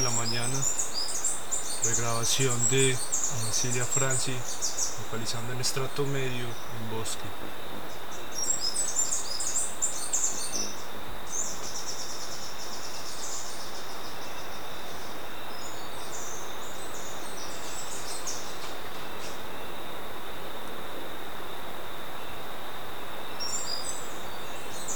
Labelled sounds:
Andean Emerald (Uranomitra franciae)
- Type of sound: song